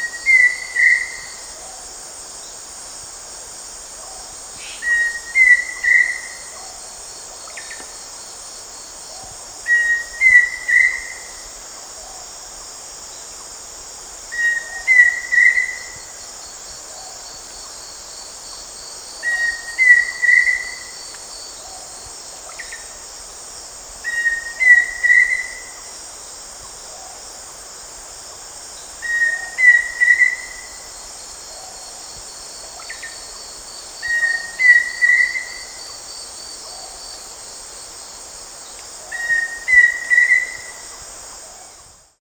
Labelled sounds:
Pheasant Cuckoo (Dromococcyx phasianellus)
- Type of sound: song